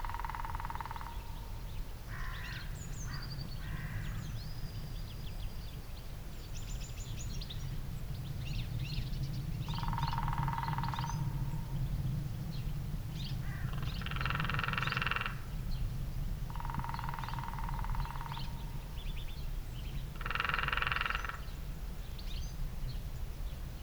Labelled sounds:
Lesser Spotted Woodpecker (Dryobates minor)
- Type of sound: drumming